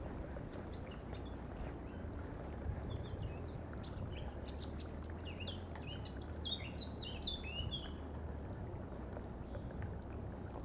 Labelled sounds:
Eurasian Blackcap (Sylvia atricapilla)
- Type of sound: song
- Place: Volovets', Volovets'kyi district, Zakarpats'ka oblast, Ukraine
- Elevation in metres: 650
- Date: 2021-05-09 11:30